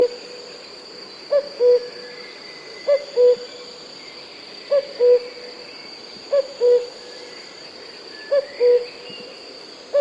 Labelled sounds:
Common Cuckoo (Cuculus canorus)
- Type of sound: song
- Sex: female, male
- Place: Cudrefin, Broye-Vully, Vaud, Switzerland
- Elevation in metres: 420
- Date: 2009-05-21 19:00
- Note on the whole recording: male singing first, then copulation